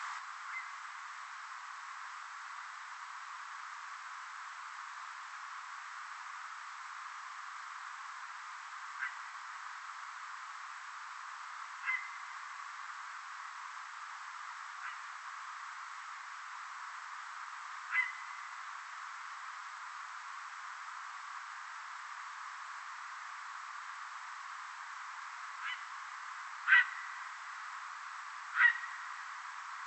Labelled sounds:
Grey Heron (Ardea cinerea)
- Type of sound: flight call
- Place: Siebentischwald, Augsburg, Bavarian Swabia, Bavaria(katta 1), Germany
- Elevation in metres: 500
- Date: 2016-02-11 17:30